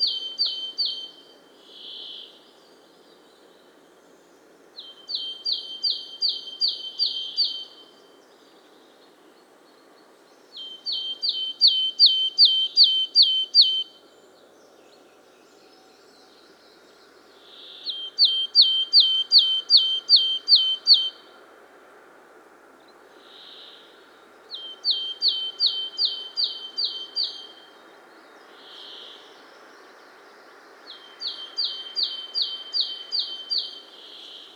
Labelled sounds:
Willow Tit (Poecile montanus)
- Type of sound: song